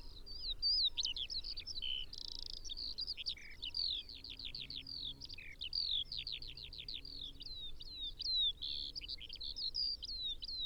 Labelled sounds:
Eurasian Skylark (Alauda arvensis)
- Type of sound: song